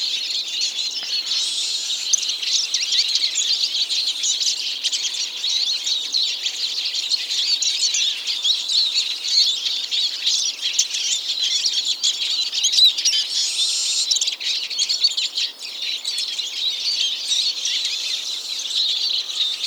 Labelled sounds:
Eurasian Siskin (Spinus spinus)
- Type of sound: song